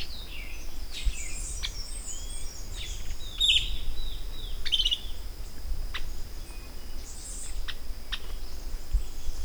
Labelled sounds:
Boat-billed Flycatcher (Megarynchus pitangua)
- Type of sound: call
- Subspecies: chrysogaster
- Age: adult
- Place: Distrito Metropolitano de Quito, Pichincha, Parroquia Nanegalito, Nueva Granada, Hacienda Los Yumbos, Ecuador
- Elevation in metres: 1600
- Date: 2023-10-01 08:52
- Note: Con Western Fire-eye